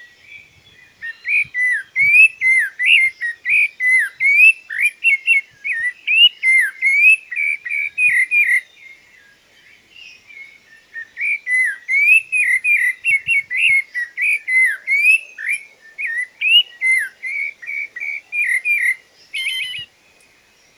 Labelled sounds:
Rufous-bellied Thrush (Turdus rufiventris)
- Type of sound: song